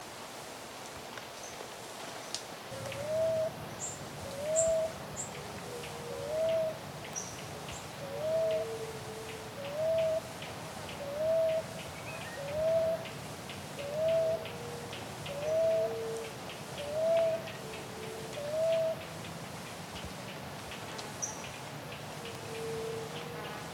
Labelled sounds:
Common Ground Dove (Columbina passerina)
- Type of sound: song
- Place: Playa de Oro Road, Colima 0 -, Mexico
- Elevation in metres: 160
- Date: 2002-03-28 10:30